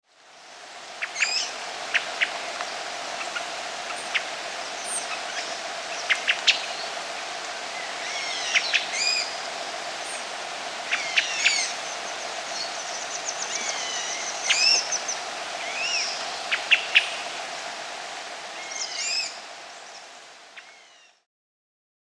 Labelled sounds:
Island Thrush (Turdus poliocephalus)
- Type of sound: call
- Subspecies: thomassoni
- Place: Mount Polis, Luzon, Philippines